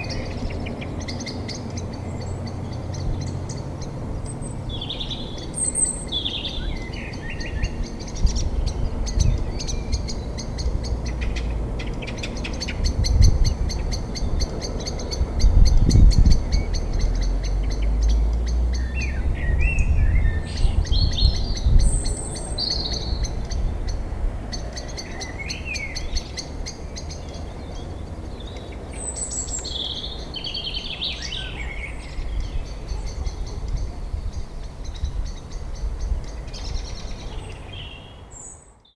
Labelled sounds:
Common Blackbird (Turdus merula)